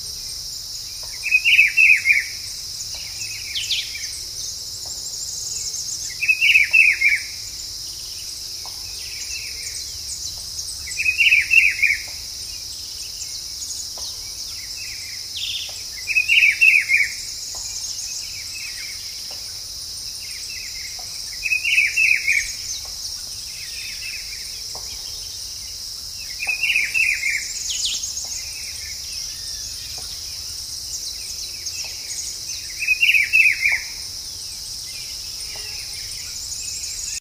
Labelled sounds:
Rufous-browed Peppershrike (Cyclarhis gujanensis)
- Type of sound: song